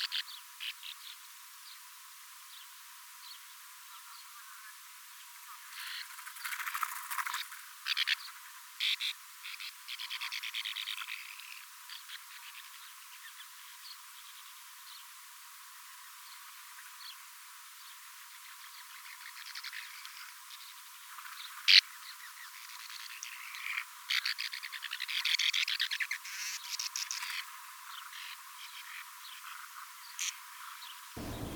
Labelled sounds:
Pale Martin (Riparia diluta)